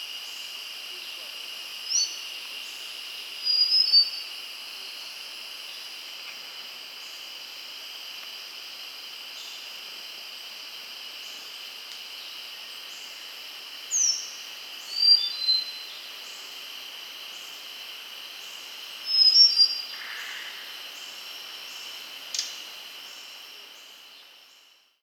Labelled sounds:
Bornean Blue Flycatcher (Cyornis superbus)
- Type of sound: song